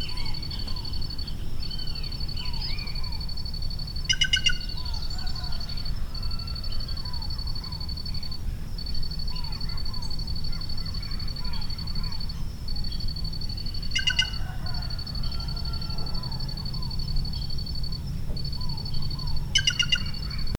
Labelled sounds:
White-naped Jay (Cyanocorax cyanopogon)
- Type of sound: call